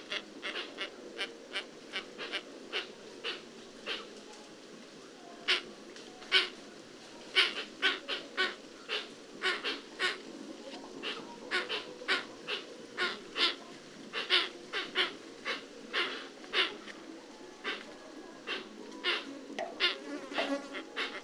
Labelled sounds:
Hoatzin (Opisthocomus hoazin)
- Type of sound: call